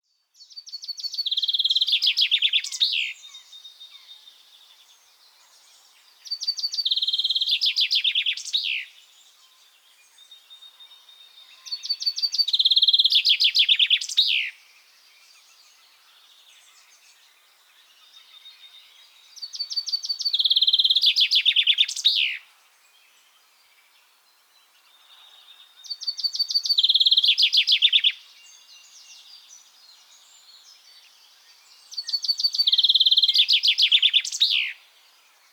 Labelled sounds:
Common Chaffinch (Fringilla coelebs)
- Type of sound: song
- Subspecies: coelebs
- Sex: male
- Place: De Cocksdorp, Texel, Noord-Holland, Netherlands
- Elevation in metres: 0
- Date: 2021-05-12 07:00